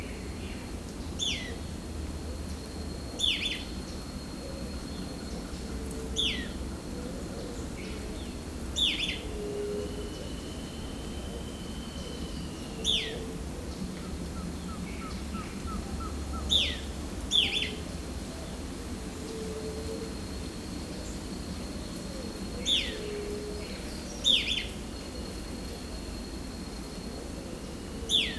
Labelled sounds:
Euler's Flycatcher (Lathrotriccus euleri)
- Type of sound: song
- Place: Campo Mourão, estado do Paraná., Brazil
- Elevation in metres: 500
- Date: 2016-08-25 08:00